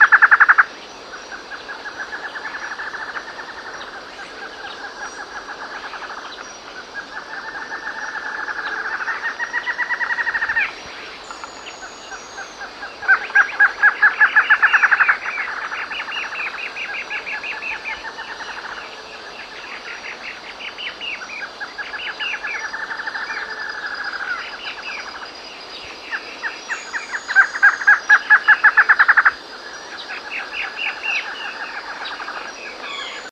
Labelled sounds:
Sooretama Slaty Antshrike (Thamnophilus ambiguus)
- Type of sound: call